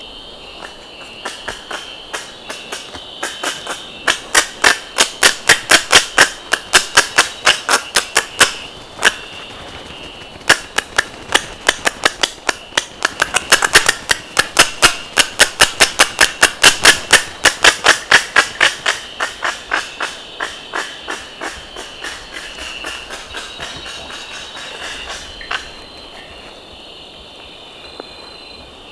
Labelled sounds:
Oilbird (Steatornis caripensis)
- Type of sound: alarm call, call, flight call
- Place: Mindo, San Miguel de los Bancos, Pichincha, Ecuador
- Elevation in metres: 1300
- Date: 1996-11-25 19:30
- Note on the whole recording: No filtering. This was a single bird that emerged over a dirt track in the woods, on a ridge, and seemed to buzz us either out of curiosity or aggression. I don't know the precise location, but in the immediate surrounds of Mindo (walking distance from the village of Mindo). Recorded on a portable DAT machine with a Sennheiser MKH70 shotgun microphone with which I attempted to follow the flight of the bird as it called, flew off, and repeatedly returned